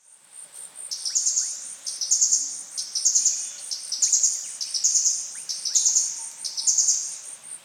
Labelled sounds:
Fire-breasted Flowerpecker (Dicaeum ignipectus)
- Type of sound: call
- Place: near Pha Kluay Mai Campground, Khao Yai National Park, Nakhon Ratchasima, Thailand
- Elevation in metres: 700
- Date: 2016-04-26 08:30